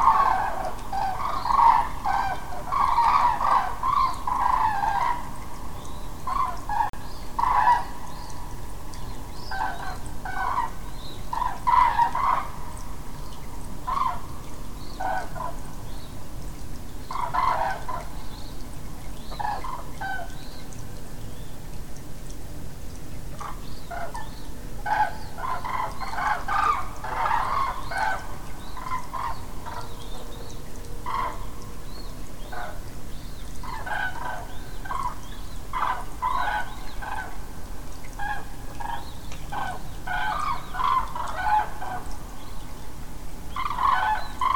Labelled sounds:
Common Crane (Grus grus)